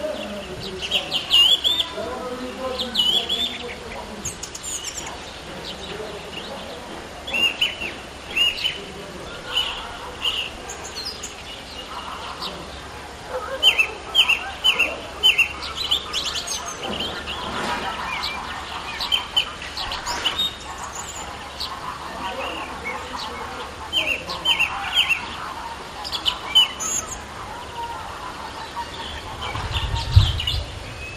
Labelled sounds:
Song Thrush (Turdus philomelos)
- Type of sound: song